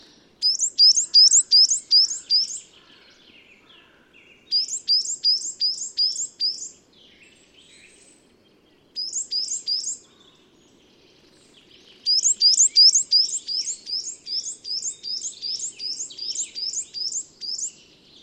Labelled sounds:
Coal Tit (Periparus ater)
- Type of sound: song
- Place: Hirkan, Azerbaijan
- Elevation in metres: 200
- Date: 2012-03-20 07:00